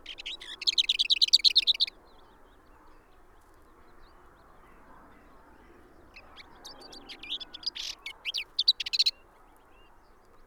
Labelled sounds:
Lesser Whitethroat (Curruca curruca)
- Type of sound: song